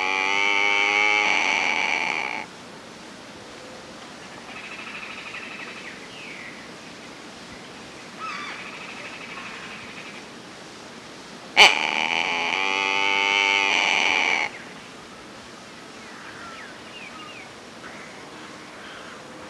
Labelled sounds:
Black-collared Hawk (Busarellus nigricollis)